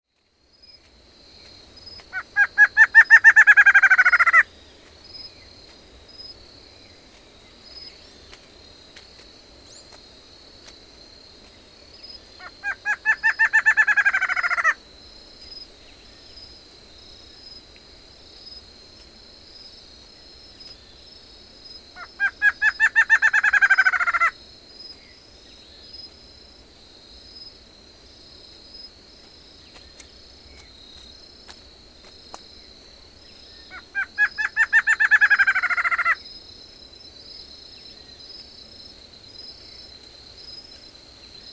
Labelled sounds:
Chestnut-backed Antshrike (Thamnophilus palliatus)
- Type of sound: call, song
- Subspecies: palliatus
- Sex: male, uncertain
- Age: adult
- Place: RPPN Serra Bonita, Brazil
- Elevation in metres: 850
- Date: 2020-08-02 17:00